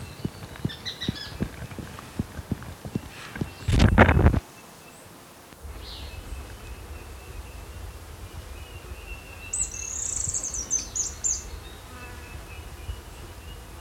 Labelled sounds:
Black-capped Tyrannulet (Phyllomyias nigrocapillus)